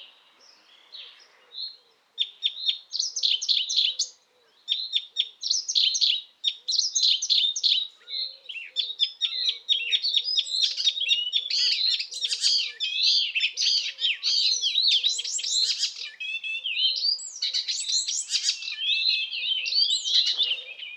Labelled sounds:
Icterine Warbler (Hippolais icterina)
- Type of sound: song